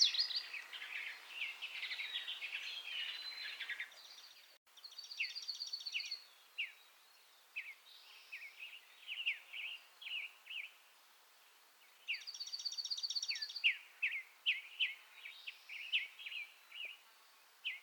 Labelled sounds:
Western Bluebird (Sialia mexicana)
- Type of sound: call